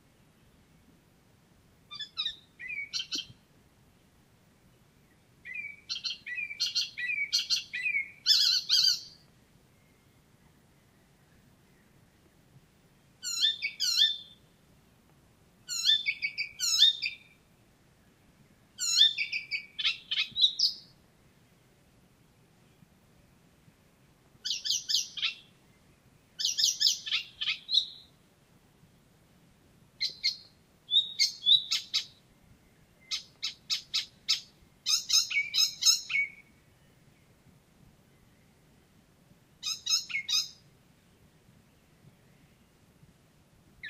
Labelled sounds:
Icterine Warbler (Hippolais icterina)
- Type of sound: song